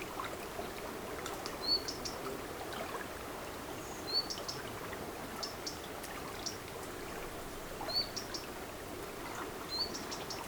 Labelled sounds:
Common Redstart (Phoenicurus phoenicurus)
- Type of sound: call